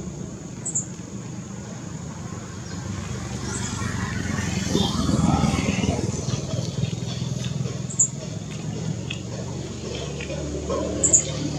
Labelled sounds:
Pygmy Hanging Parrot (Loriculus exilis)
- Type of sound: call
- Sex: male
- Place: Lasalimu, Kabupaten Buton, Sulawesi Tenggara, Indonesia
- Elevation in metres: 50
- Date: 2018-07-06 07:30
- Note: Voice of male hanging parrot on what seems to be a nesthole inside a concrete electrical pole. Double high pitch call is emited while pacing back-and-forth on the top of the pole before diving into the hole. Amplified, noise cancellation is applied